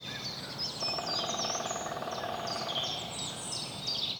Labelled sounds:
Grey-headed Woodpecker (Picus canus)
- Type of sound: drumming
- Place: Wetteraukreis (near Niddatal), Darmstadt, Hessen, Germany
- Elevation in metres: 160
- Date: 2021-03-26 08:00